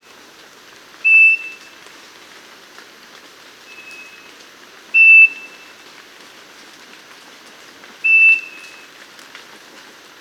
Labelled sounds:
Short-tailed Scimitar Babbler (Napothera danjoui)
- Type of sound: song
- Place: Mang Canh, Kon Tum Province, Vietnam
- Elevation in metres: 1200
- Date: 2013-01-09 08:20